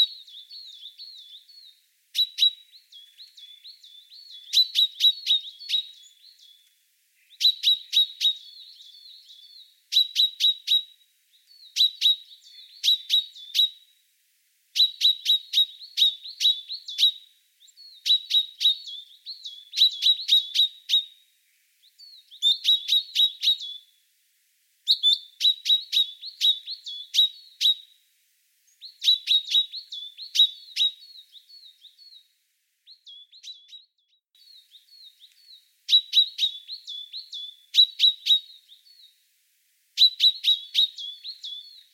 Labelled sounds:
Common Chaffinch (Fringilla coelebs)
- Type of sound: call